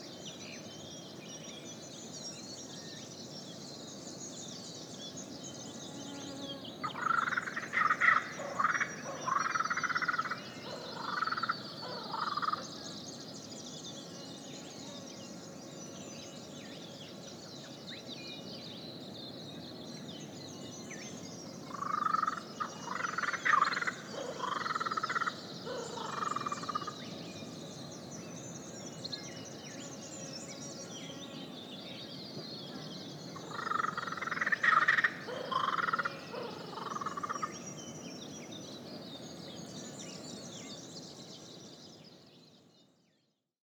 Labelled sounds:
Laughing Kookaburra (Dacelo novaeguineae)